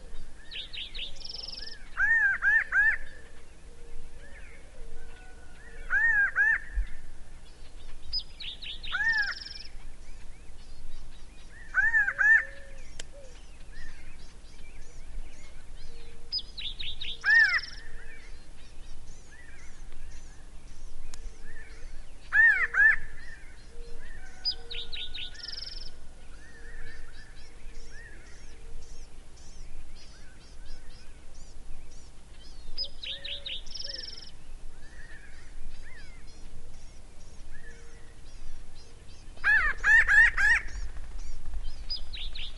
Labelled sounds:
Pinyon Jay (Gymnorhinus cyanocephalus)
- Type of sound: song